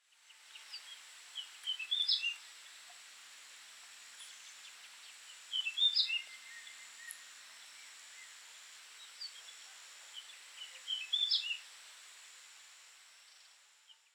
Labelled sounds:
Pied Bush Chat (Saxicola caprata)
- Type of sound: song
- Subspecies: burmanicus
- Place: Muang Feuang, Vientiane Province, Laos
- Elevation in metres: 240
- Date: 2022-02-05 07:45